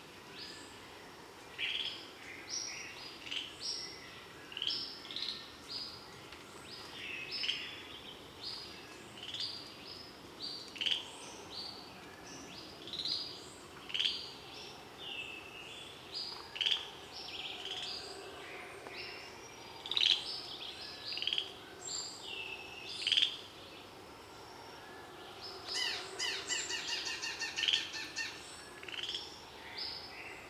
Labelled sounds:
Grey-hooded Flycatcher (Mionectes rufiventris)
- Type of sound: song